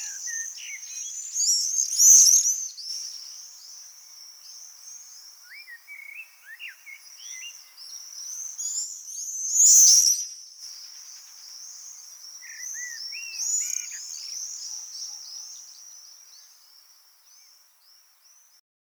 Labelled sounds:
Common Swift (Apus apus)
- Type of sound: flight call